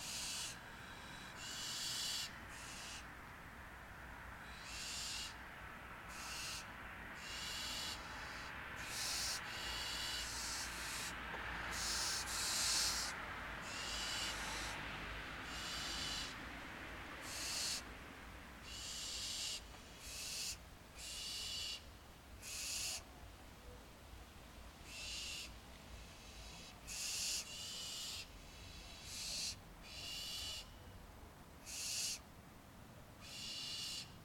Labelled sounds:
Western Barn Owl (Tyto alba)
- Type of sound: begging call